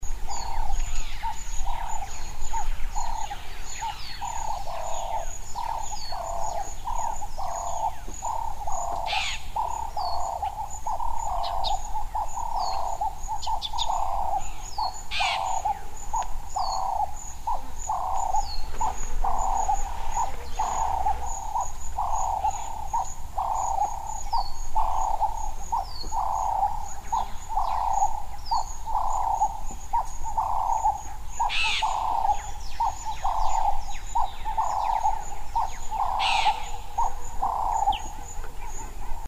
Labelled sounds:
Ring-necked Dove (Streptopelia capicola)
- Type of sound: call
- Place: South Luangwa National Park Home, Zambia
- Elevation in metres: 510
- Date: 2007-07-16 08:30